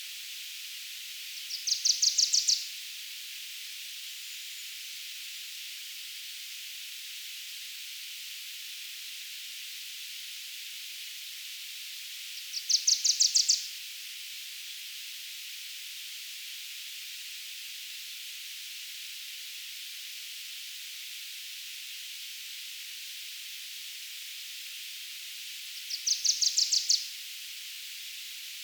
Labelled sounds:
Wilson's Warbler (Cardellina pusilla)
- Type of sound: song
- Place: Larch Mountain, Multnomah County, Oregon, United States
- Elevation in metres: 1000
- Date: 2020-06-22 14:12